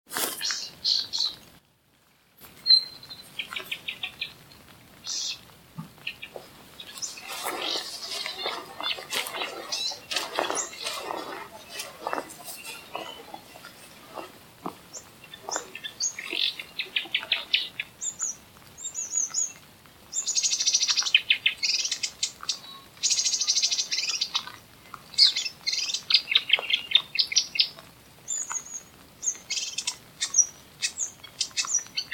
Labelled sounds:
Marsh Warbler (Acrocephalus palustris)
- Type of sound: song
- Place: San Giovanni in Persiceto, Modena, Emilia-Romagna, Italy
- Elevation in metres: 30
- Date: 2015-05-23 12:00